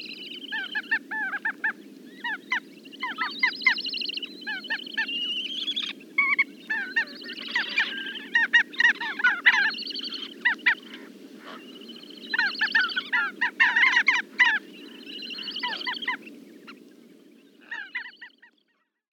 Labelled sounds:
Crab-plover (Dromas ardeola)
- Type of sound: call